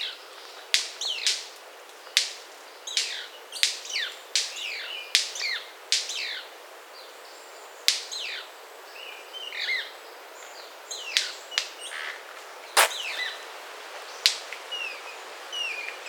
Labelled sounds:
Golden-collared Manakin (Manacus vitellinus)
- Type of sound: lekking